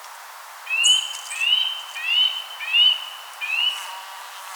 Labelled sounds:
Eurasian Nuthatch (Sitta europaea)
- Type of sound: call
- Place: Baikal Ringing Station, Tankhoy, Irkutsk, Russian Federation
- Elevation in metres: 440
- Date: 2018-05-30 15:13